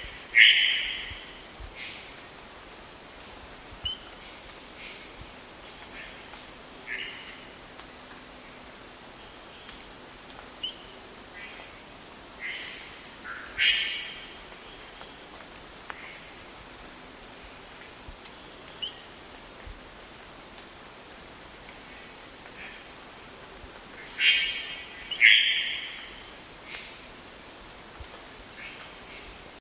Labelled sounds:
Three-wattled Bellbird (Procnias tricarunculatus)
- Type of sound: call